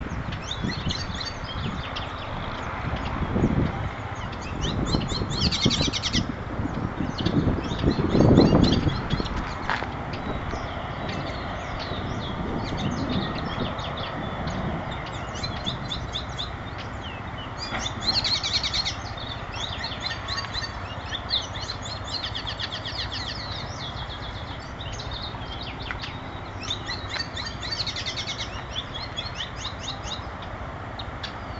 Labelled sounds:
Carib Grackle (Quiscalus lugubris)
- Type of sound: song
- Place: Timotes, Miranda, Mérida, Venezuela
- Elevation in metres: 2100
- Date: 2011-03-13 07:30